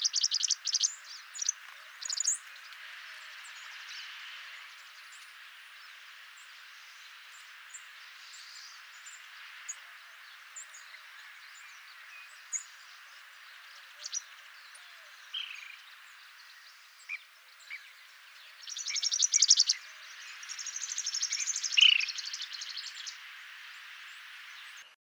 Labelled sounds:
Chipping Sparrow (Spizella passerina)
- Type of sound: subsong